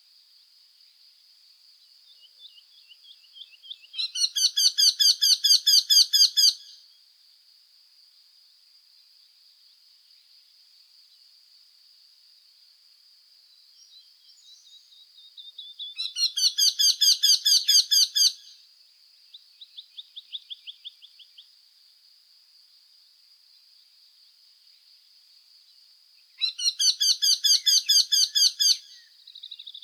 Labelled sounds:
Eurasian Wryneck (Jynx torquilla)
- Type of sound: song